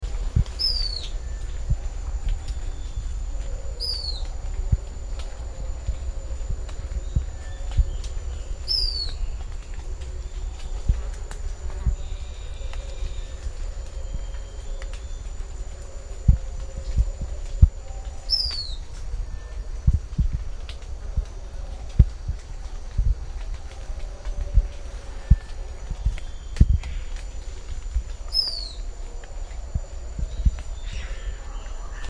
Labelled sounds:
Cinnamon Neopipo (Neopipo cinnamomea)
- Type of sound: call
- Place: Allpahuayo-Mishana Reserve, Loreto, Peru
- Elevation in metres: 100
- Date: 2006-10-11 08:00
- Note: Bird seen very well, magnificent! Same bird as 8533